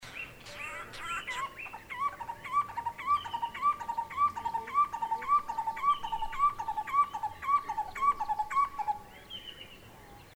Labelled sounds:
Black-collared Barbet (Lybius torquatus)
- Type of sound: song
- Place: Mpala Safari Lodge, South Africa
- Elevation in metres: 360
- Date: 2018-11-12 08:00